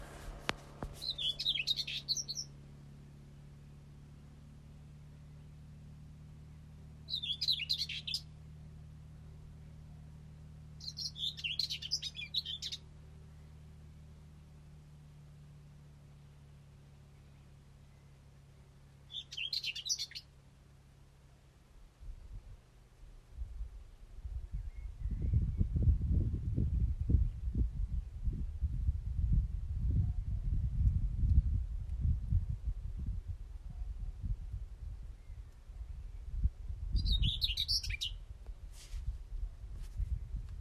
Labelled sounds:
Common Whitethroat (Curruca communis)
- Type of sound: song
- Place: Višňová, Liberec, Liberecký kraj, Czech Republic
- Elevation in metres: 320
- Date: 2020-05-30 17:00